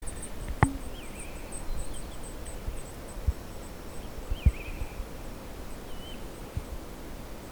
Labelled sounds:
Flamecrest (Regulus goodfellowi)
- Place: Taiwan Yushan Main Peak Trail (to Paiyun Lodge), Yushan National Park, Taiwan
- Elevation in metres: 2800
- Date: 2011-07-02 08:31